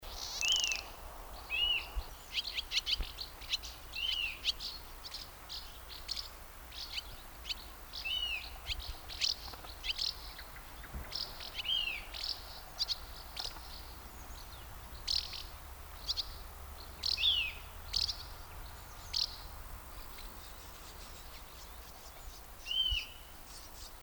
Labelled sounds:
Eurasian Nuthatch (Sitta europaea)
- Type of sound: call
- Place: Soomaa National Park, Pärnu County, Estonia
- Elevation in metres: 20
- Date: 2014-08-17 07:30
- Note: habitat: reeds growing near the river bank, surrounded by coniferous forest Calls came from the reeds growing on the other side of the river